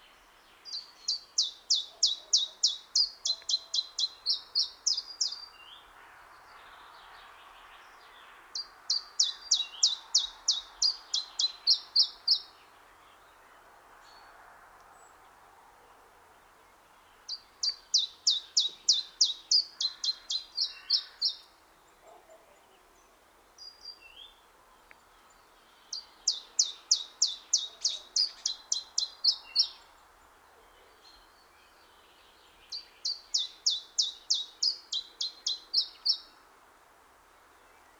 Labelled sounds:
Common Chiffchaff (Phylloscopus collybita)
- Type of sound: song